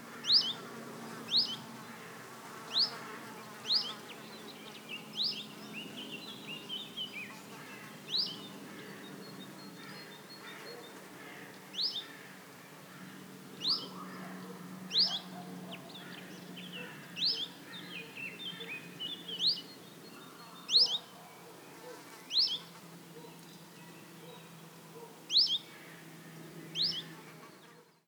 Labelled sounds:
Common Chiffchaff (Phylloscopus collybita)